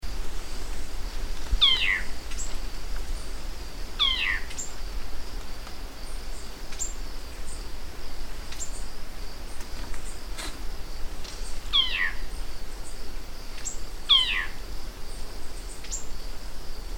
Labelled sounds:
Moustached Wren (Pheugopedius genibarbis)
- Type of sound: call
- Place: Reserva Ecológica de Guapi Açu (REGUA), RJ, Brazil
- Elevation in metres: 30
- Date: 2014-09-05 11:15
- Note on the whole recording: Extended cut of sneering calls from the wetlands trail on a breezy morning